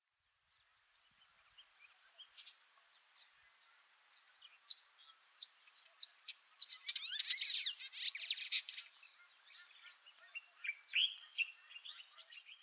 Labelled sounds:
Little Weaver (Ploceus luteolus)
- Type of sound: call, song
- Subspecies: luteolus
- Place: Station de recherche de SOTUBA, Bamako, Mali
- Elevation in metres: 320
- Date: 2016-04-09 09:30
- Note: Pair near nest